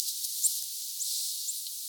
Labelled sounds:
Orange-crowned Warbler (Leiothlypis celata)
- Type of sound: flight call
- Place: Ernest L. Oros Park (near Woodbridge Township), Middlesex County, New Jersey, United States
- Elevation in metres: 0
- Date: 2022-01-07 13:00